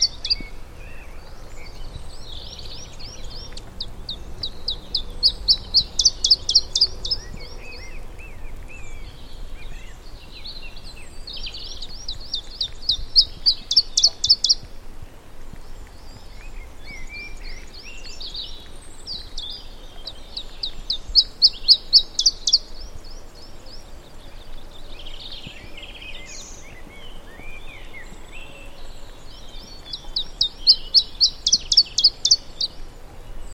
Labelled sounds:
Iberian Chiffchaff (Phylloscopus ibericus)
- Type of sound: subsong